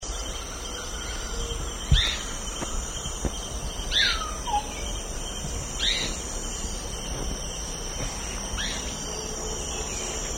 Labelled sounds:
Black-bellied Wren (Pheugopedius fasciatoventris)
- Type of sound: song
- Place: Puerto Berrio, Antioquia, Colombia
- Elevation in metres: 480
- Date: 2014-01-22 09:00